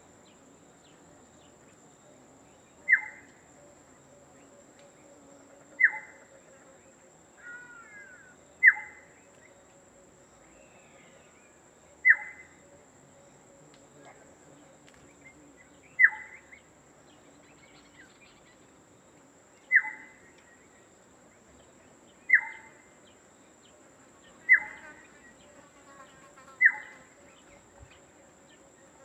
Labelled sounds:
Black-headed Oriole (Oriolus larvatus)
- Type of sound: call